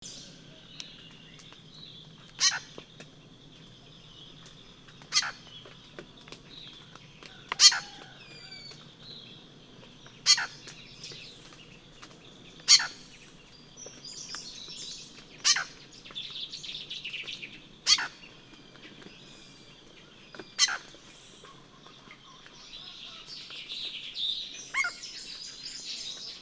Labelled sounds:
Crested Drongo (Dicrurus forficatus)
- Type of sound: song
- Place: Moramanga, Toamasina, Madagascar
- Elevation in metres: 950
- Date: 2010-11-22 08:00